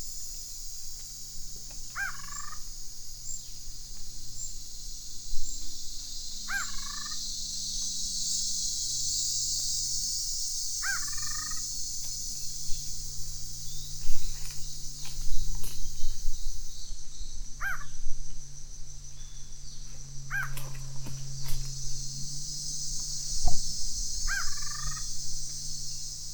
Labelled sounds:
Black-crowned Antshrike (Thamnophilus atrinucha)
- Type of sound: song